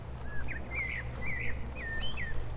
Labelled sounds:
Common Blackbird (Turdus merula)
- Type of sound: call, subsong
- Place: Baix Camp (near Cambrils), Tarragona, Catalunya, Spain
- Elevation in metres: 0
- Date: 2020-06-13 11:30